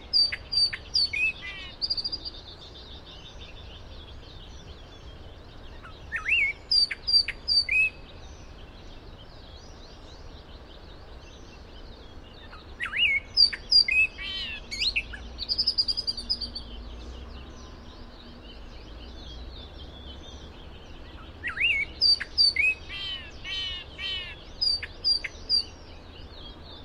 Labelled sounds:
Blue Mockingbird (Melanotis caerulescens)
- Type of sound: song